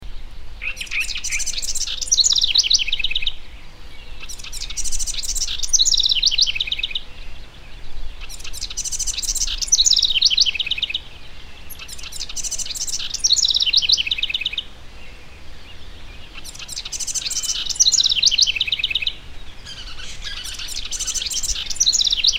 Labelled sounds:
House Wren (Troglodytes aedon)
- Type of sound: song
- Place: Cheyenne Bottoms Campsite, Barton County, Kansas, United States
- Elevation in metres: 550
- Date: 2017-05-11 06:19
- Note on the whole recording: Natural ebullient song from bird in low brush along roadside, at first light after heavy thunderstorms all night